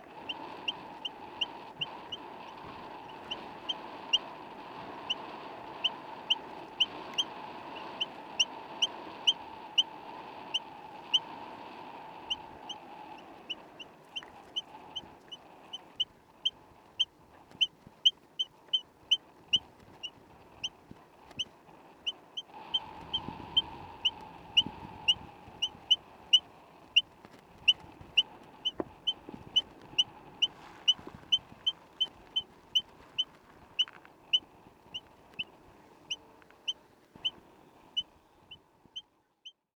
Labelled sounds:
Eurasian Dotterel (Charadrius morinellus)
- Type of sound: song